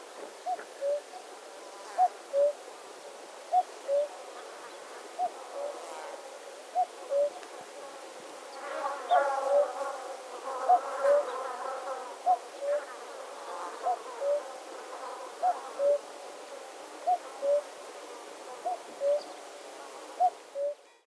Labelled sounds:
Common Cuckoo (Cuculus canorus)
- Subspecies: bakeri
- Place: Kanda Shan Pass, Qinghai, China
- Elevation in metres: 4300
- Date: 2013-06-19 09:00